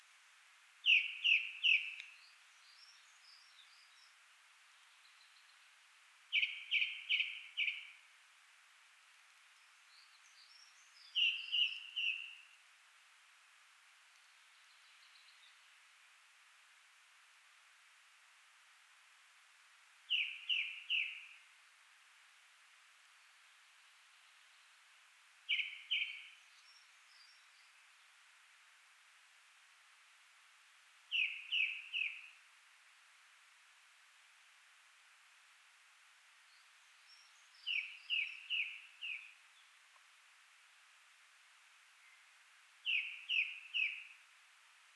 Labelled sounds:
Ring Ouzel (Turdus torquatus)
- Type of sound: song
- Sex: male
- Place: Rozsypaniec, Gmina Lutowiska, Bieszczady County, Podkarpackie, Poland
- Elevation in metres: 1000
- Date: 2020-05-23 20:00